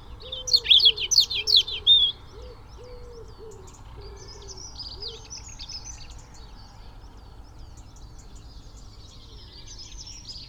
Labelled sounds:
European Robin (Erithacus rubecula)
- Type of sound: song